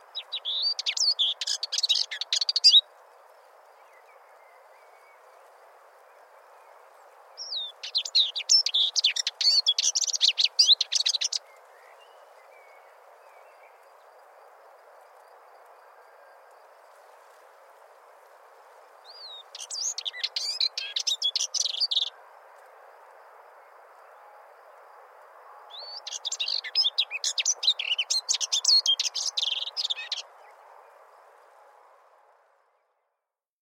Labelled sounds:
Western Subalpine Warbler (Curruca iberiae)
- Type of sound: song